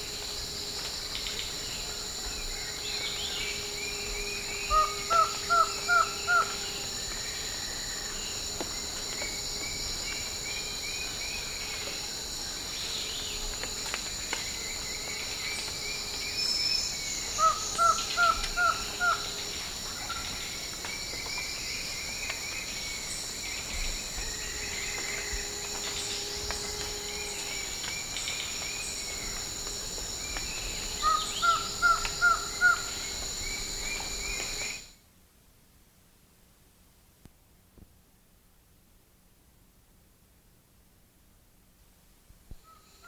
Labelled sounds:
White-shouldered Antshrike (Thamnophilus aethiops)